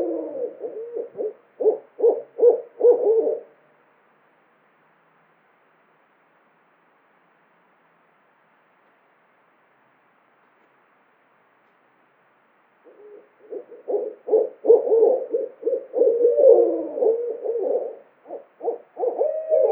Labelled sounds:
Barred Owl (Strix varia)
- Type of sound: song